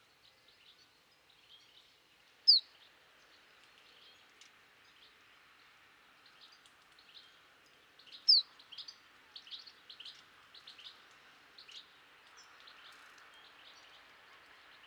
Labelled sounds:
Iberian Chiffchaff (Phylloscopus ibericus)
- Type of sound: call
- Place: Arrondissement de Montpellier (near Sète), Hérault, Occitanie, France
- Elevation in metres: 50
- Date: 2023-04-23 08:00